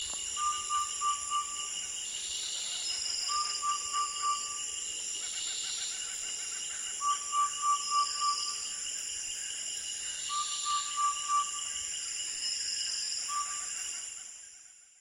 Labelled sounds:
White-spotted Flufftail (Sarothrura pulchra)
- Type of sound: call
- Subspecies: pulchra
- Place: Parc National de la Forêt de Taï, Ivory Coast
- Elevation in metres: 130
- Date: 2018-04-14 17:30
- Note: On the edge of the forest, in a marshy area